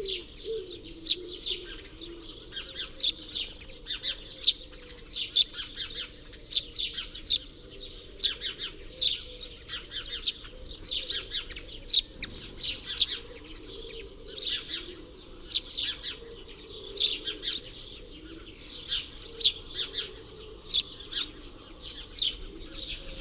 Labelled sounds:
House Sparrow (Passer domesticus)
- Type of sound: call